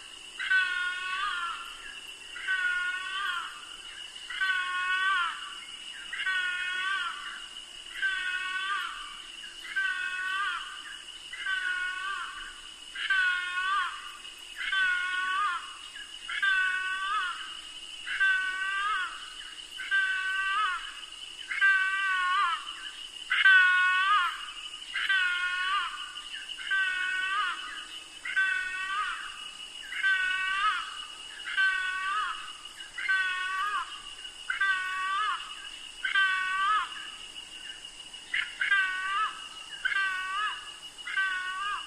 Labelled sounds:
Black-casqued Hornbill (Ceratogymna atrata)
- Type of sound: call